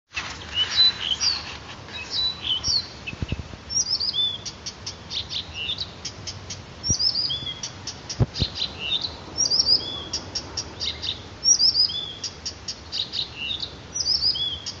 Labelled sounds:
Blyth's Reed Warbler (Acrocephalus dumetorum)
- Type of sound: song
- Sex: male
- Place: Tver, Gorod Tver', Tverskaya oblast', Russian Federation
- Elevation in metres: 130
- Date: 2018-05-30 01:00
- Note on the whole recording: Запись без изменений. Кустистая речная пойма в черте города. Песня продолжалась половину ночи. На фоне слышны соловьи и лягушки